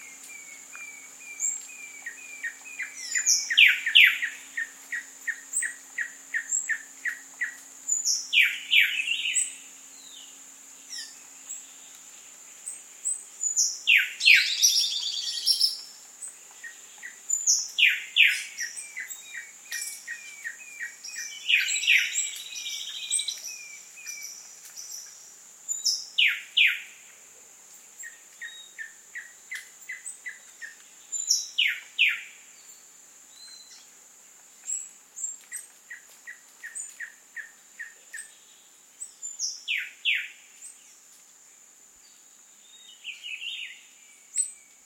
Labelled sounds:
Buff-breasted Wren (Cantorchilus leucotis)
- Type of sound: call